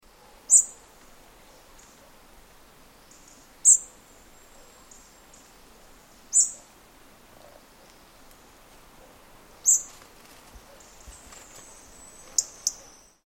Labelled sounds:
European Robin (Erithacus rubecula)
- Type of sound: call
- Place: Antiga Canteira de Río Tinto, Calo, Teo, Galicia, Spain
- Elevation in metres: 200
- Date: 2021-10-06 19:00
- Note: two types of calls. Probably from a juvenile